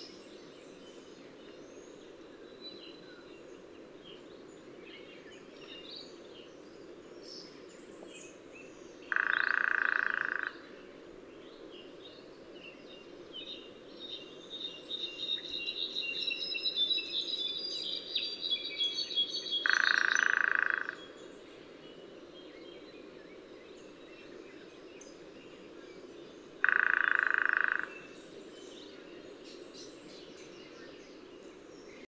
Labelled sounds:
Hairy Woodpecker (Leuconotopicus villosus)
- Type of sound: drumming